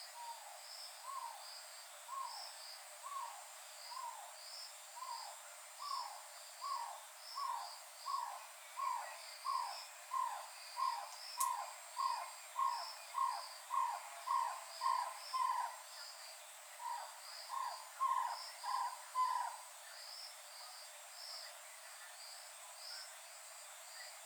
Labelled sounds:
African Barred Owlet (Glaucidium capense)
- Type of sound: call